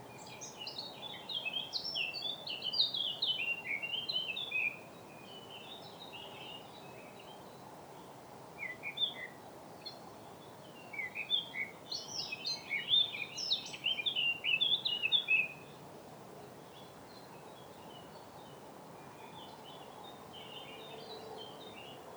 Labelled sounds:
Eurasian Blackcap (Sylvia atricapilla)
- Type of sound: song